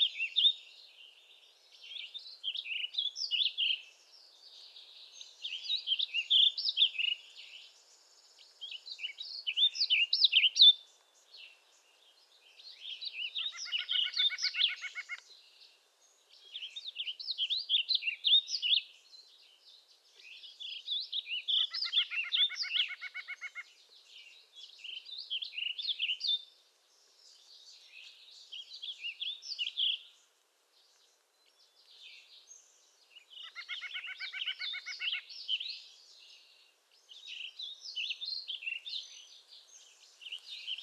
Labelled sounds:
Warbling Vireo (Vireo gilvus)
- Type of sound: song